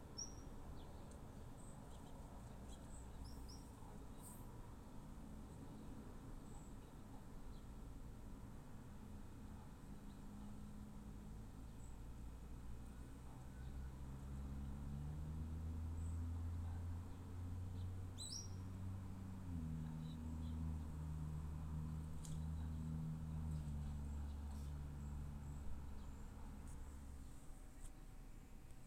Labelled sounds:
Cordilleran Flycatcher (Empidonax occidentalis)
- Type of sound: call